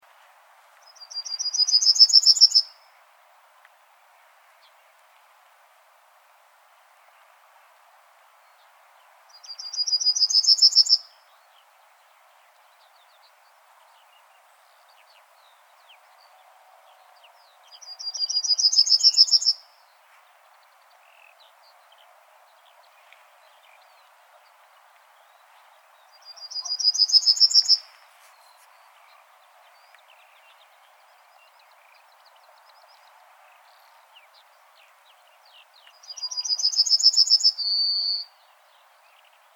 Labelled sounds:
Yellowhammer (Emberiza citrinella)
- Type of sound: song
- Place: Gmina Szreńsk (near Złotowo), Mława County, Masovian Voivodeship, Poland
- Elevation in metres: 110
- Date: 2014-04-14 09:30